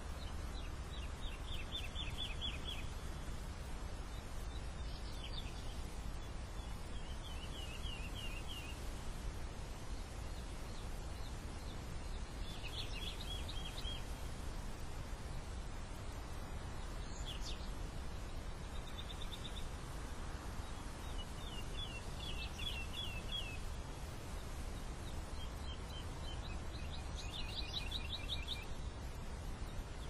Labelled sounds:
Woodlark (Lullula arborea)
- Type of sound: song